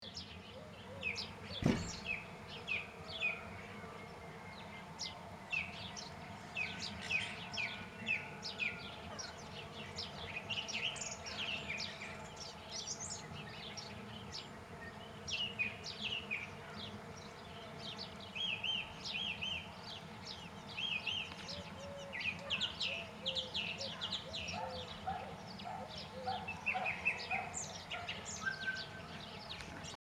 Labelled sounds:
Song Thrush (Turdus philomelos)
- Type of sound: song
- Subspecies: philomelos
- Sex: male
- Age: adult
- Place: Toky, Pidvolochys'kyi district, Ternopil's'ka oblast, Ukraine
- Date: 2020-03-28 09:14